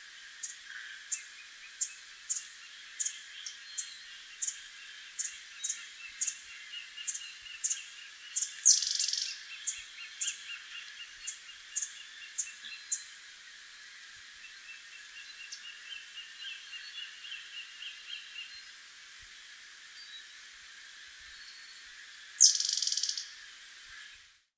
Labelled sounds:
Cinnamon Flycatcher (Pyrrhomyias cinnamomeus)